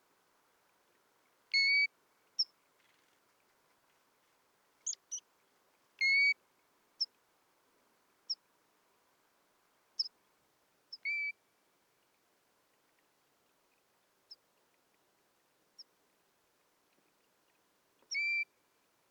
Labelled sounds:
European Golden Plover (Pluvialis apricaria)
- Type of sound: alarm call